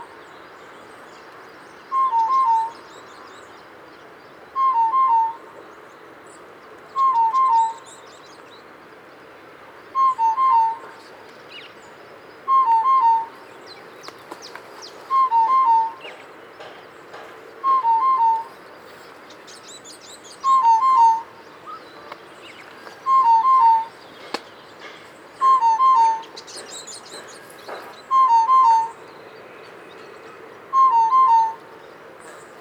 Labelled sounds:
Ethiopian Boubou (Laniarius aethiopicus)